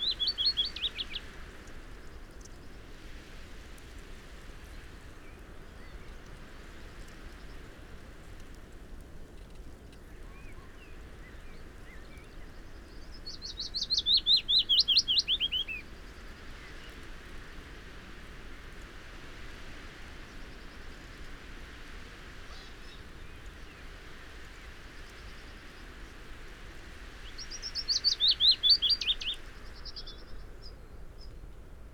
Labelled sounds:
Willow Warbler (Phylloscopus trochilus)
- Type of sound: song